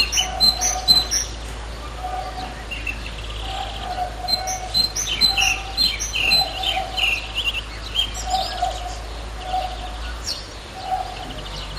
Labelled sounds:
Song Thrush (Turdus philomelos)
- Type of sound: song